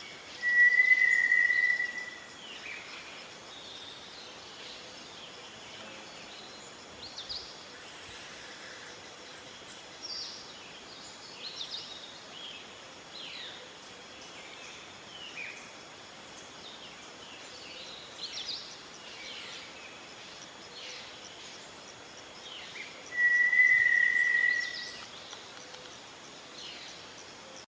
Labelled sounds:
Little Tinamou (Crypturellus soui)
- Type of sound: song